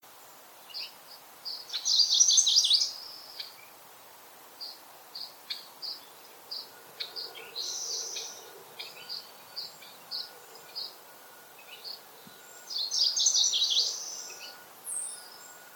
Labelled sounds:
MacGillivray's Warbler (Geothlypis tolmiei)
- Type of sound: song
- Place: Putah Creek Riparian Area, Davis, Yolo Cty, California, United States
- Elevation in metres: 20
- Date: 2019-05-03 08:00